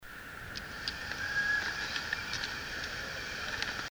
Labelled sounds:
Chestnut-crowned Antpitta (Grallaria ruficapilla)
- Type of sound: Call
- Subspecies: nigrolineata
- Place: PN Sierra Nevada (La Mucuy), Merida, Venezuela
- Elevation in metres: 2330
- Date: 2000-02-19
- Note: Distant bird